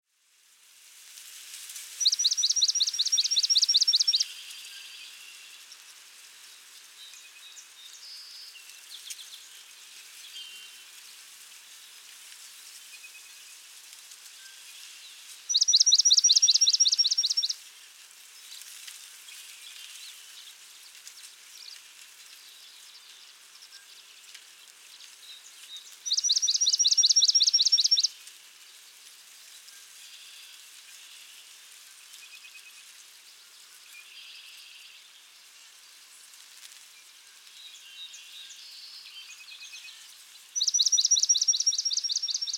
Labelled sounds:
Swamp Sparrow (Melospiza georgiana)
- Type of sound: song
- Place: Minnesota Valley NWR, Old Cedar Ave Bridge, Hennepin, Minnesota, United States
- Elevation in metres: 220
- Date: 2013-05-11 06:30
- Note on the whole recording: Singing from a perch on a stalk in a patch of dead and dried Typha. Starts out singing one song type and then switches to another around 2:02. Very cool (~45F) and windy. Very strong gusts sometimes noticeable in the recording. Some noise from rustling of dried Typha stems blowing in the wind. Recorded with Olympus LS-10S and homemade parabolic reflector. Filtered below 3kHz for wind and traffic noise